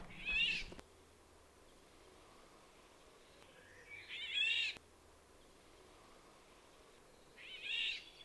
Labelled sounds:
Eurasian Golden Oriole (Oriolus oriolus)
- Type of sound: call
- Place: Bernissart, Hainaut, Wallonie, Belgium
- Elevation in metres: 30
- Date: 2021-06-28 17:00